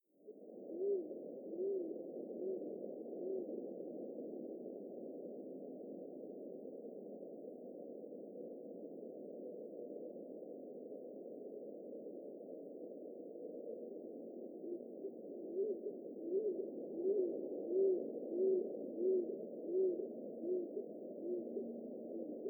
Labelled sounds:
Stock Dove (Columba oenas)
- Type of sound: song
- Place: Asse, Vlaams-Brabant, Vlaanderen, Belgium
- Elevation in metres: 60
- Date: 2018-06-20 09:29
- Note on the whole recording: Habitat: small forest forest fragment surrounded by farmland